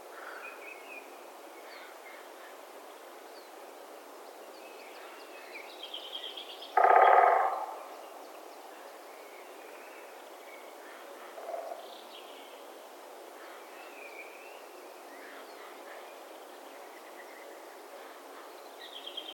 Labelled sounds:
Great Spotted Woodpecker (Dendrocopos major)